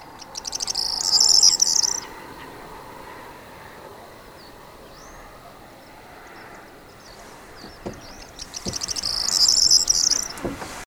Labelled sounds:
Corn Bunting (Emberiza calandra)
- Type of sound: song